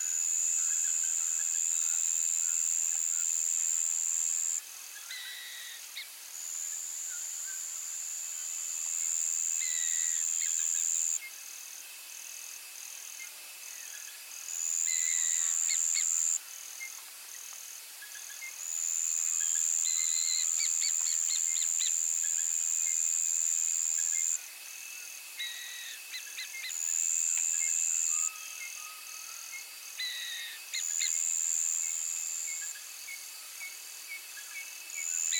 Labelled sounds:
Burrowing Owl (Athene cunicularia)
- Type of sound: call